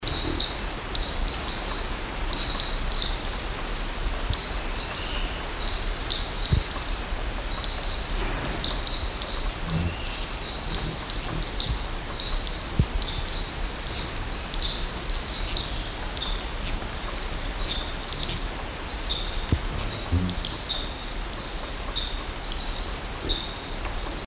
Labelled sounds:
Long-tailed Sylph (Aglaiocercus kingii)
- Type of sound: call
- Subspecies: emmae
- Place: Hacienda Las Cruces, area La Ceja-Toche, Mpio Ibague, Tolima, Colombia
- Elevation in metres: 2500
- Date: 1998-06-16 13:52